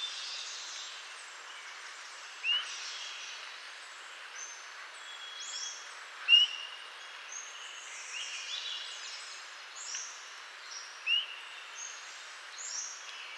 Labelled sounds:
Swainson's Thrush (Catharus ustulatus)